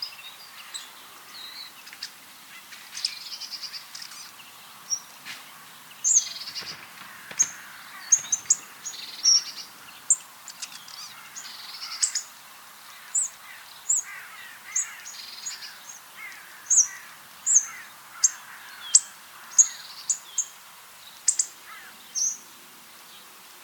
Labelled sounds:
Hawfinch (Coccothraustes coccothraustes)
- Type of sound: call